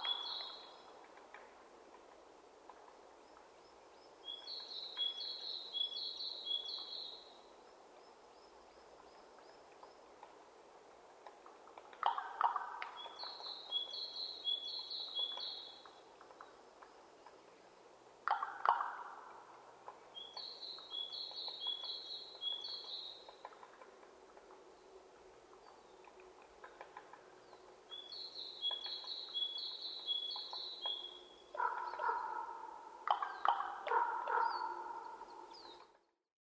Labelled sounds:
Northern Raven (Corvus corax)
- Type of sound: call